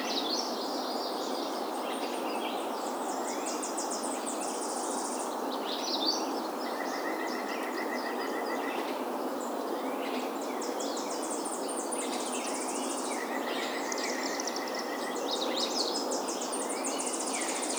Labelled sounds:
Blackpoll Warbler (Setophaga striata)